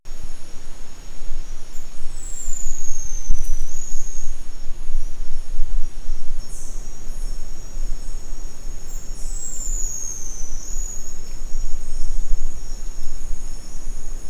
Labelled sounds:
Golden-crowned Spadebill (Platyrinchus coronatus)
- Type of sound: song
- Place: Rio Caña, Ngäbe-Buglé, Panama
- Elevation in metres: 0
- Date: 2018-09-30 13:29